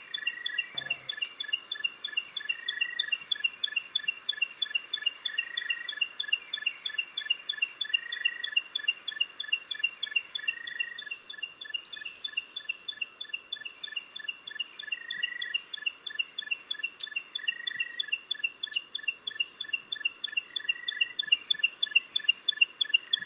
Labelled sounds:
Stierling's Wren-Warbler (Calamonastes stierlingi)
- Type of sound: song